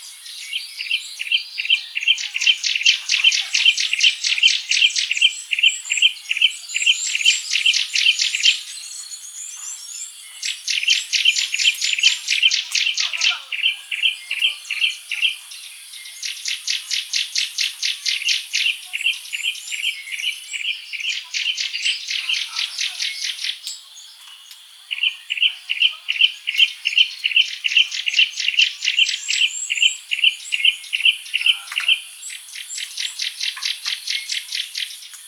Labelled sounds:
Yellow-breasted Apalis (Apalis flavida)
- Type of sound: song
- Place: Iringa miombo, Iringa Region, Tanzania
- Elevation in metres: 1700
- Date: 2018-12-22 06:00
- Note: Zoom H6, EM-172 mic. Miombo forest edge/garden habitat. Thanks to Jacques Girard and Ulf Elman for help with the Apalis. Any comments on the second one??